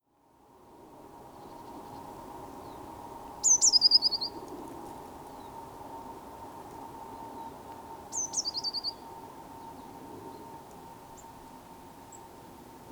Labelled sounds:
Eurasian Blue Tit (Cyanistes caeruleus)
- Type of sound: alarm call, song
- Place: Naturpark Stromberg-Heuchelberg, Baden-Württemberg, Germany
- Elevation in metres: 300
- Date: 2016-12-10 12:40
- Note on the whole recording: Alarming because of my presence